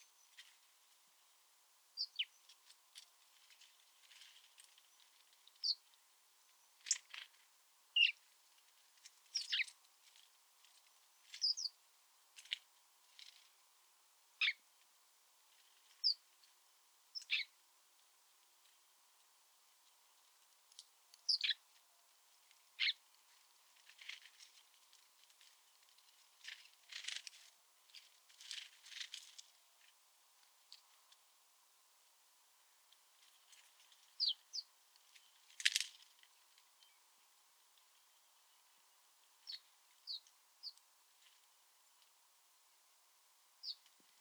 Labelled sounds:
House Sparrow (Passer domesticus)